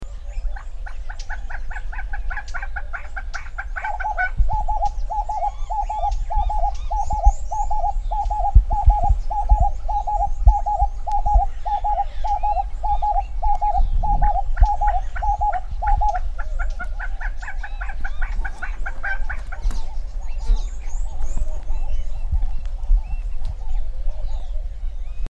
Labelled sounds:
Northern Red-billed Hornbill (Tockus erythrorhynchus)
- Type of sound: call
- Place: Niwadji, Extreme North, Cameroon
- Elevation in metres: 300
- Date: 1997-11-20 06:00
- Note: Group calling